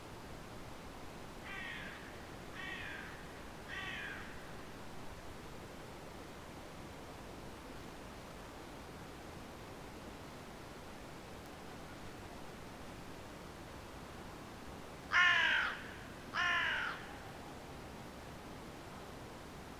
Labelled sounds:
Carrion Crow (Corvus corone)
- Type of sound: nocturnal flight call
- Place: Great Britain (near London), Greater London, England, United Kingdom
- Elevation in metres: 70
- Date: 2020-12-01 23:45
- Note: Unmodified recording using Tascam DR-05x. Background Noise is mainly the London Underground